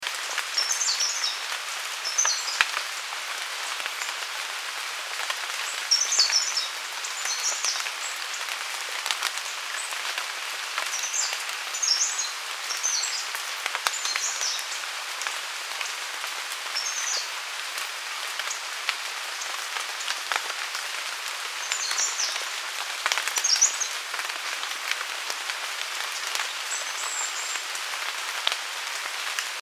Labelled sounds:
Mountain Leaf Warbler (Phylloscopus trivirgatus)
- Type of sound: song
- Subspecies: trivirgatus
- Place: Gunung Rinjani, above Senaru, Lombok, West Nusa Tenggara, Indonesia
- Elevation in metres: 700
- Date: 2012-11-13 12:50